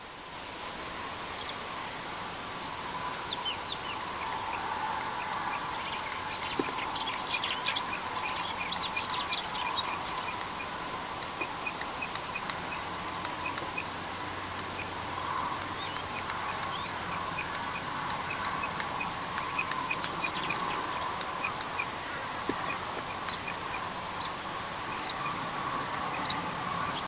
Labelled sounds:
Desert Cisticola (Cisticola aridulus)
- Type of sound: call
- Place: Aberdeen Plain, Western District, Eastern Cape, South Africa
- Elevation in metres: 600
- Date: 2017-10-13 10:00